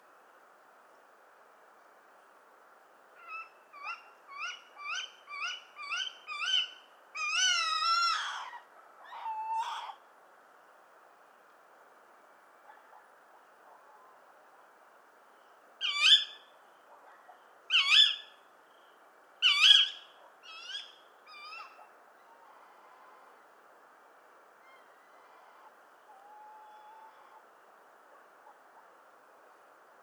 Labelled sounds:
Tawny Owl (Strix aluco)
- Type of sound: nocturnal flight call
- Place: Sakhalvasho, Adjara, Georgia
- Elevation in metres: 340
- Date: 2021-09-25 04:27